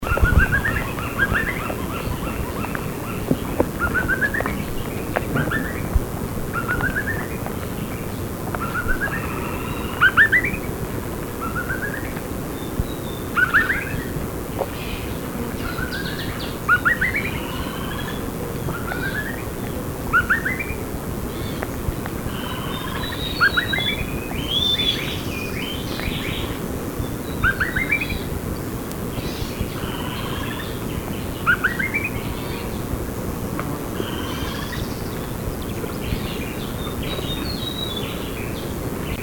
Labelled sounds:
Plain Antvireo (Dysithamnus mentalis)
- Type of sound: call
- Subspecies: aequatorialis
- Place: Guayas: Cerro Blanco, Ecuador
- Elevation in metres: 300
- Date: 1992-07-25